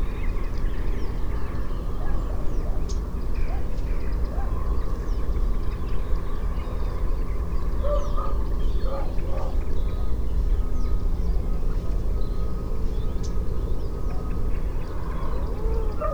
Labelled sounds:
Cetti's Warbler (Cettia cetti)
- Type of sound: call, Canine. Machinery
- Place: Coddstown, Wexford, County Wexford, Ireland
- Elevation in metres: 0
- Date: 2023-03-05 18:30